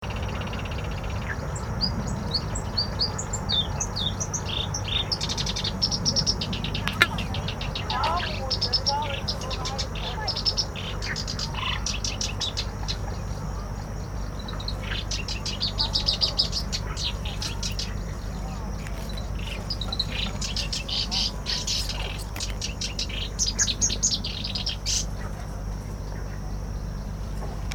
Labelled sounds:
Black-browed Reed Warbler (Acrocephalus bistrigiceps)
- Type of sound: song
- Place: Nanchang, Jiangxi, China
- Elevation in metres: 10
- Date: 2014-05-06 18:00
- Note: Newly arrived migrants